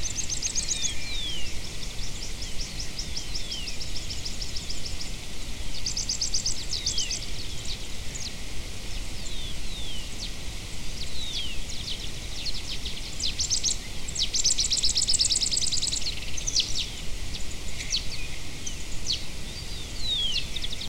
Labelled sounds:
Grassland Yellow Finch (Sicalis luteola)
- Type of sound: song